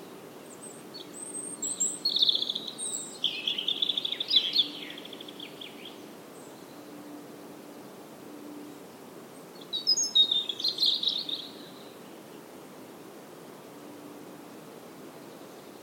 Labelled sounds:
European Robin (Erithacus rubecula)
- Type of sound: song